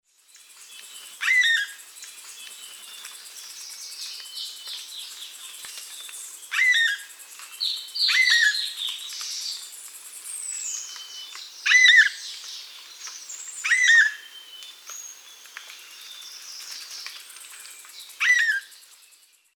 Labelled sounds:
Subtropical Cacique (Cacicus uropygialis)
- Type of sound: call
- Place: Napo: 'Cabañas San Isidro', 1-2 km SW Cosanga, Ecuador
- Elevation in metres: 2050